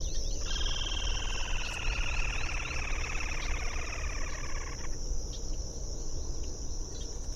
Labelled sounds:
Ruddy Crake (Laterallus ruber)
- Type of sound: song
- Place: Minatitlan, refineria de SAnta Alejandrina, Veracruz, Mexico
- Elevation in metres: 40
- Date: 2015-07-28 07:00
- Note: wildtronics first id as grey-breasted Crake and point out by Emiliano Depino